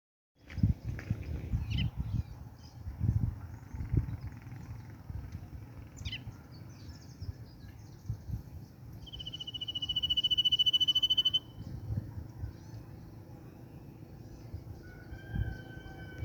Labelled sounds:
Trilling Cisticola (Cisticola woosnami)
- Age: adult
- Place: kikatiti, Meru, Arusha Region, Tanzania
- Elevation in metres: 1100
- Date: 2020-12-04 10:00